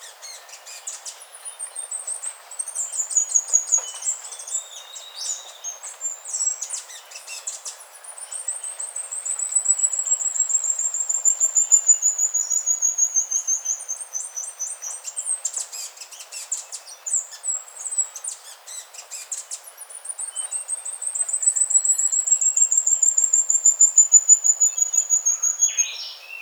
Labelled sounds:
Indigo Flowerpiercer (Diglossa indigotica)
- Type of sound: song
- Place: Amagusa Reserve Pichincha, Ecuador
- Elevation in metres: 1300
- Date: 2017-09-24 12:30